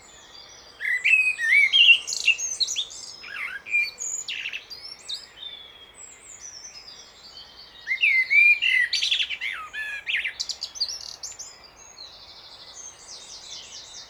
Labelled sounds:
Common Blackbird (Turdus merula)